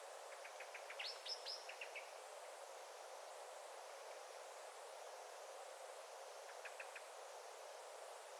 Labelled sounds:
Common Blackbird (Turdus merula)
- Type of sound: call
- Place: Augsburg, Siebentischwald, Siebenbrunner Quellflur (north), Germany
- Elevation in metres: 500
- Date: 2012-12-25